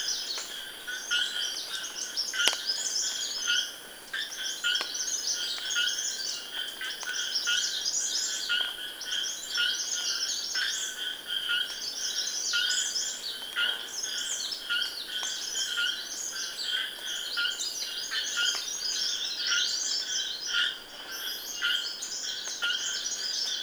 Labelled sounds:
Island Leaf Warbler (Phylloscopus poliocephalus)
- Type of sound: song